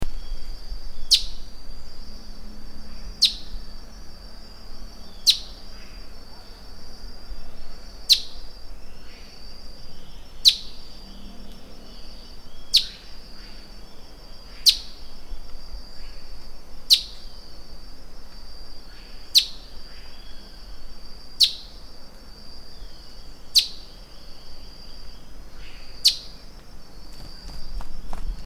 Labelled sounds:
Ruby-crowned Tanager (Tachyphonus coronatus)
- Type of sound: call
- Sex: female
- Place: Reserva Ecológica de Guapi Açu (REGUA), RJ, Brazil
- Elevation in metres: 30
- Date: 2014-08-18 10:07
- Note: Sharp contact calls from visually confirmed female perched on tree branch right above maintenance trail, in mid-stature heavy shaded secondary forest